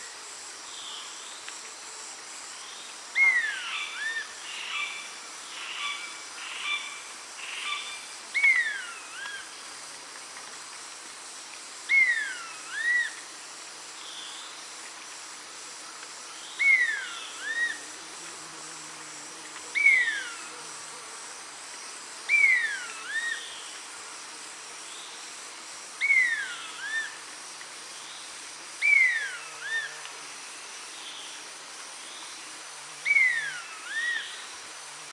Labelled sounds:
Dusky-tailed Flatbill (Ramphotrigon fuscicauda)
- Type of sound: call